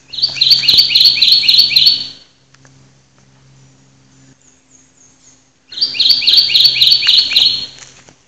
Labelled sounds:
Kentucky Warbler (Geothlypis formosa)
- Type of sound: song
- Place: Northbridge, Worcester County, Massachusetts, United States
- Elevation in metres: 70
- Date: 2014-05-23 10:30